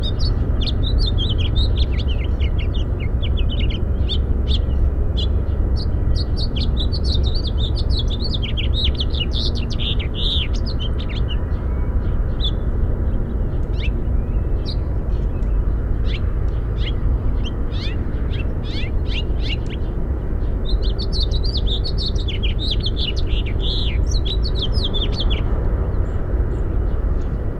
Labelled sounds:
House Finch (Haemorhous mexicanus)
- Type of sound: call, song
- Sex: male
- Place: Alvin Ricken Drive, Pocatello, Bannock County, Idaho, United States
- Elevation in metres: 1463
- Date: 2018-03-19 08:47
- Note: The bird was singing atop a woody shrub with a female nearby. The noise in the background mostly resulted from the presence of people driving cars nearby